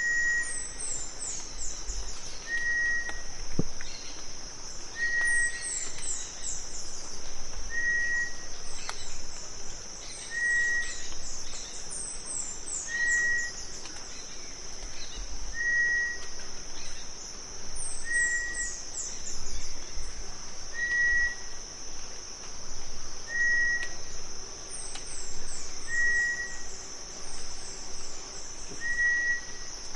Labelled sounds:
Bartlett's Tinamou (Crypturellus bartletti)
- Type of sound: song